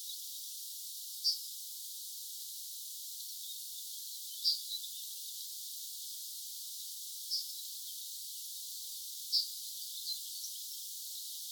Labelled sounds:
Yellowhammer (Emberiza citrinella)
- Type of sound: call